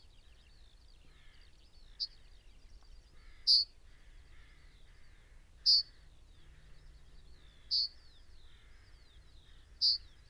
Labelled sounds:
Yellowhammer (Emberiza citrinella)
- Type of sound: call